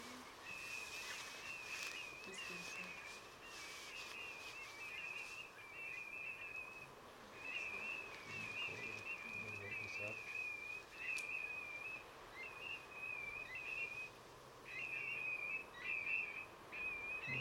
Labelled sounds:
Grey Plover (Pluvialis squatarola)
- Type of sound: nocturnal flight call
- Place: Helgoland, Germany
- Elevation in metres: 10
- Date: 2022-09-22 22:00